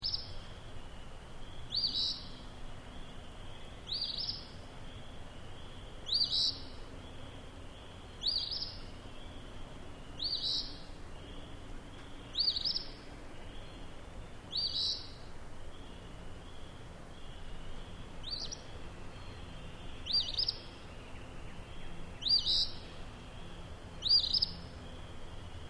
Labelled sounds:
Eastern Phoebe (Sayornis phoebe)
- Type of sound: song
- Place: Fenton River Meadows, Mansfield, Tolland County, Connecticut, United States
- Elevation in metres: 100
- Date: 2014-04-12 09:30
- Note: In woodland beside stream, 50 F and sunny, frogs heard in nearby marsh are Pseudacris crucifer and Rana sylvatica